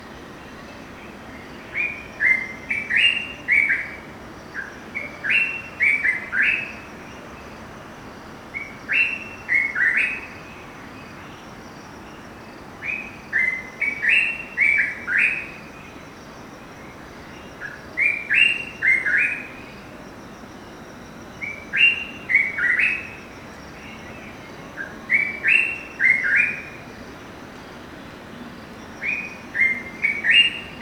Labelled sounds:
Dark-capped Bulbul (Pycnonotus tricolor)
- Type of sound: song
- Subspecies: layardi
- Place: Research Flats on campus, University of Dar es salaam, Tanzania
- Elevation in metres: 100
- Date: 2018-10-26 05:41